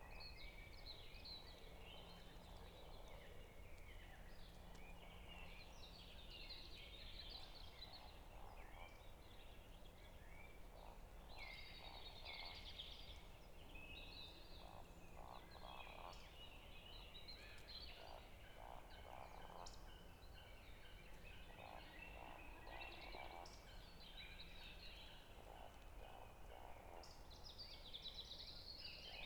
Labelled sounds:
Eurasian Woodcock (Scolopax rusticola)
- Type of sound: song